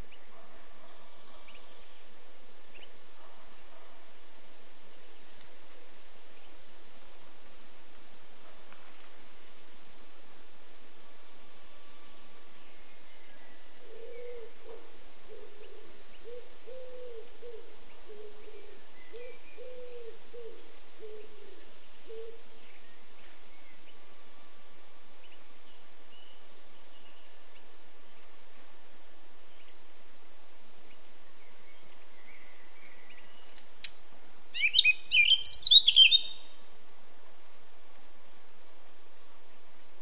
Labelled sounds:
Eurasian Blackcap (Sylvia atricapilla)
- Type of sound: song